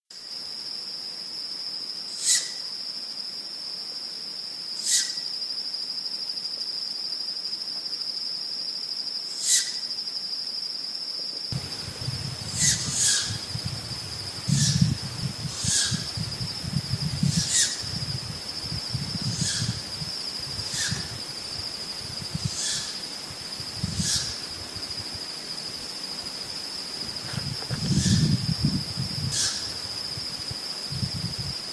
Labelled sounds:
Omani Owl (Strix butleri)
- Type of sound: call
- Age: juvenile
- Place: North Dead Sea, Israel
- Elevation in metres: 20
- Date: 2016-04-25 01:00
- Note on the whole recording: all recordings were done using IPhone 6 and transformed to MP3 on computer, fledglings age is about 40 days no professional equipment was used the Species Hume's Owl refers to a bird from different regions, this bird now called Desert Owl - Strix Hadorami see article Kirwan et al 2015 Multiple lines of evidence confirm that Hume’s Owl Strix butleri (A. O. Hume, 1878) is two species, with description of an unnamed species. Z